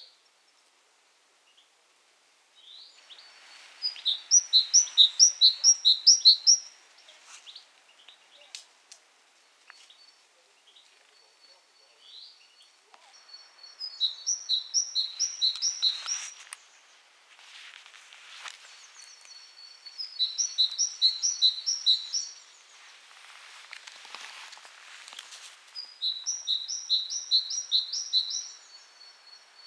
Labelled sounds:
Great Tit (Parus major)
- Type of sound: song